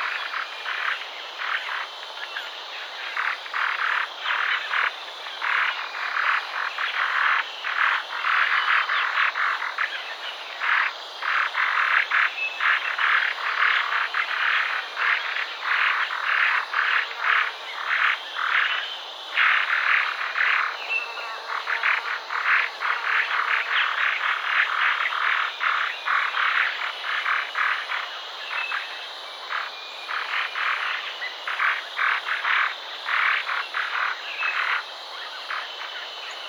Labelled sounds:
Chestnut-crowned Laughingthrush (Trochalopteron erythrocephalum)
- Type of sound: call